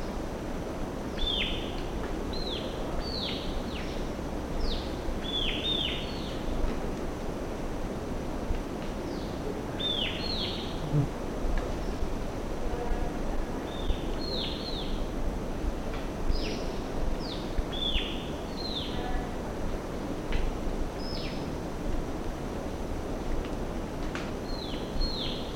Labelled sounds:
White-capped Tanager (Sericossypha albocristata)
- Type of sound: song